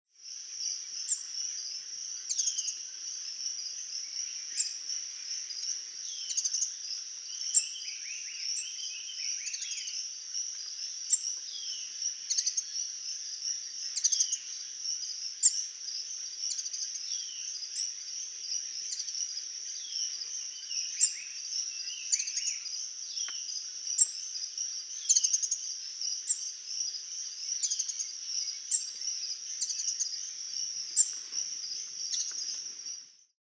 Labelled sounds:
African Dusky Flycatcher (Muscicapa adusta)
- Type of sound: song
- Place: Mutinondo Wilderness area, Northern Province, Zambia
- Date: 2017-12-13 15:00